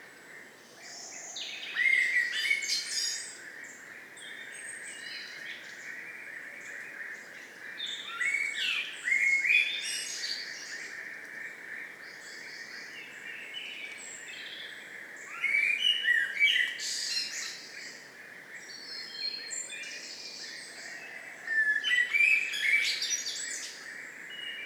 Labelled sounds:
Common Blackbird (Turdus merula)
- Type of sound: song